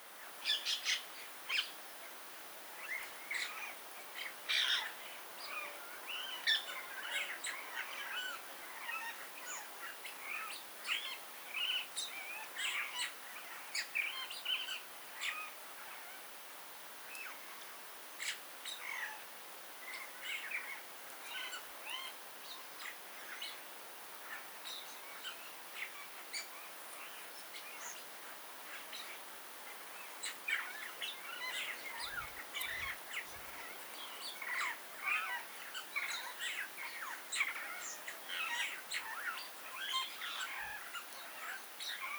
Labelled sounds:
Rose-ringed Parakeet (Psittacula krameri)
- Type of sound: call
- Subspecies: krameri
- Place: Diembéring (fields NE), Oussouye, Casamance, Senegal
- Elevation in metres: 10
- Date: 2017-03-07 13:00
- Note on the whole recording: Or is it song? These 2 or 3 birds went on for several minutes